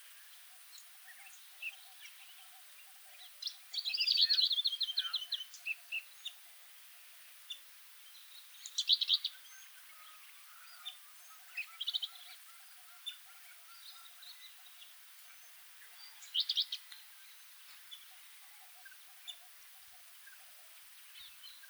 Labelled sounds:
Senegal Eremomela (Eremomela pusilla)
- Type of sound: call